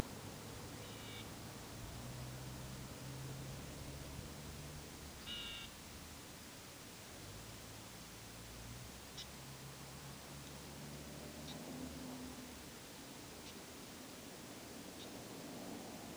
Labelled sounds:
Trumpeter Finch (Bucanetes githagineus)
- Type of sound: call, flight call, nocturnal flight call
- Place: At-Tafilah, Tafiela Qasabah District, Tafilah Governorate, Jordan
- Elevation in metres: 220
- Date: 2023-04-08 04:00